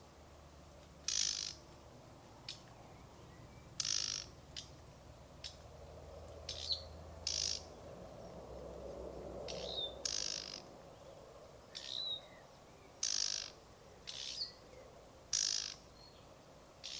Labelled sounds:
Blyth's Reed Warbler (Acrocephalus dumetorum)
- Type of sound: alarm call